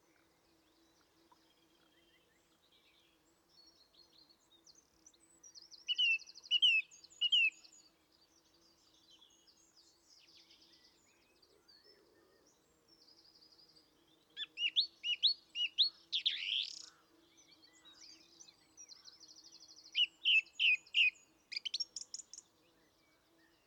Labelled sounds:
Song Thrush (Turdus philomelos)
- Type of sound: song